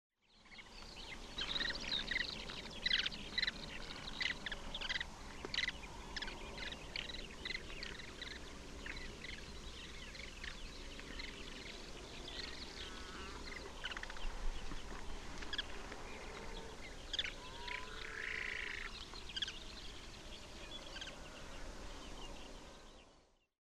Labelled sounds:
Greater Sand Plover (Charadrius leschenaultii)
- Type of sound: call
- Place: Taukum desert, Kazakhstan
- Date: 2023-05-25 06:00